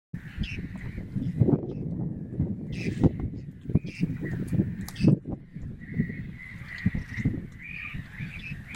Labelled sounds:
Whiskered Tern (Chlidonias hybrida)
- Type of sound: flight call
- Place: Gemeinde Hard (near Hard), Bregenz, Vorarlberg, Austria
- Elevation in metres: 400
- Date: 2017-05-20 12:30